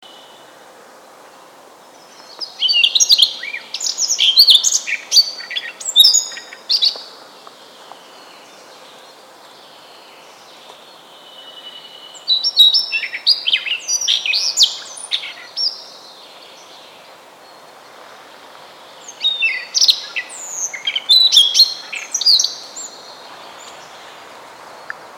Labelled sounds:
Siberian Rubythroat (Calliope calliope)
- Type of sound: song
- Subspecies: calliope
- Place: Berdsk, gorod Berdsk, Novosibirskaya oblast, Russian Federation
- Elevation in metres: 150
- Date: 2003-06-22 10:00